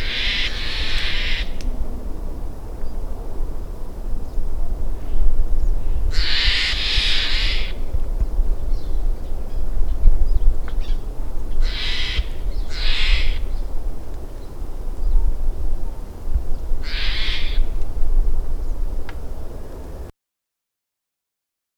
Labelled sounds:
Steller's Jay (Cyanocitta stelleri)
- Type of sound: song